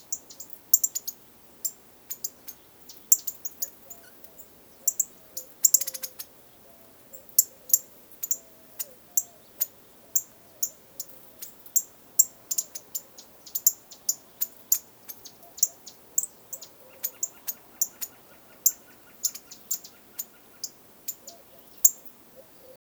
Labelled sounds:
Northern Cardinal (Cardinalis cardinalis)